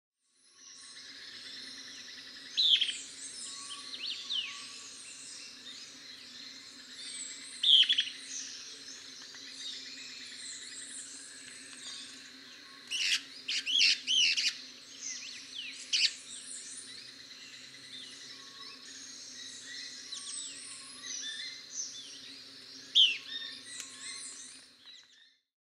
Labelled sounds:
Greenish Elaenia (Myiopagis viridicata)
- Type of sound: dawn song
- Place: Calilegua NP, Jujuy, Argentina
- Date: 2013-10-20 06:00